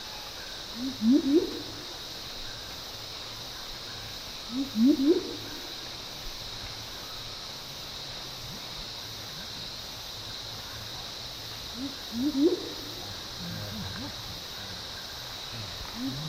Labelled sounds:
Violaceous Coucal (Centropus violaceus)
- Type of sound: call